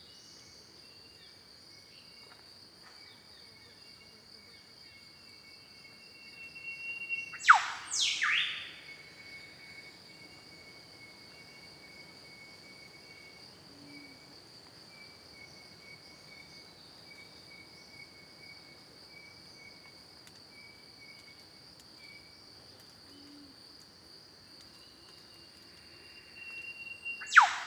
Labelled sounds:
Eastern Whipbird (Psophodes olivaceus)
- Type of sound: song